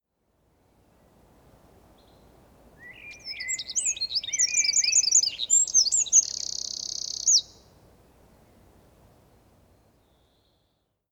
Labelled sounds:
Eurasian Wren (Troglodytes troglodytes)
- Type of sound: song
- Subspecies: kabylorum
- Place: Forêt du Remel, Menzel Jemil, Gouvernorat de Bizerte, Tunisia
- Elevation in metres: 30
- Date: 2015-05-11 18:30